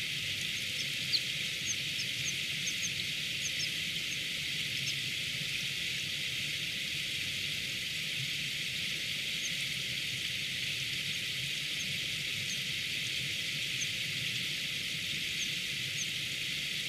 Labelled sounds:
White-throated Dipper (Cinclus cinclus)